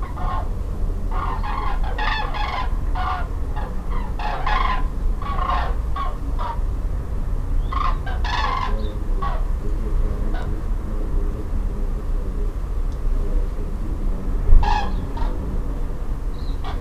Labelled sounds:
Common Crane (Grus grus)